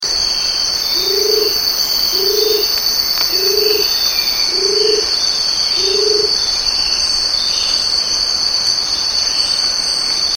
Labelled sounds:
Cream-breasted Fruit Dove (Ptilinopus merrilli)
- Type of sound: song
- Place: Hamut Camp #2, Baliuag, Sierra Madre Mountains, Luzon, Philippines
- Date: 2009-05-14 13:00